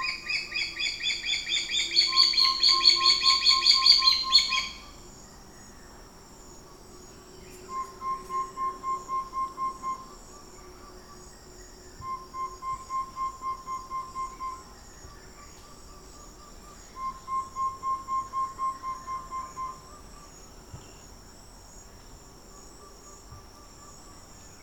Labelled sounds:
African Pied Hornbill (Lophoceros fasciatus)
- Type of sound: call